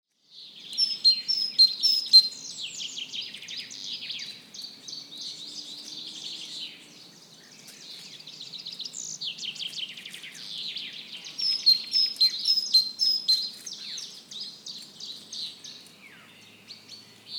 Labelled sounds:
Great Tit (Parus major)
- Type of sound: song
- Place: Darkesh, Maneh Va Samalqan, North Khorasan Province, Iran
- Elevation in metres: 1600
- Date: 2022-04-30 09:55